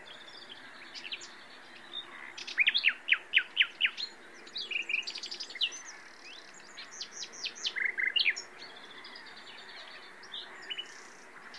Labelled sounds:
Common Nightingale (Luscinia megarhynchos)
- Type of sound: song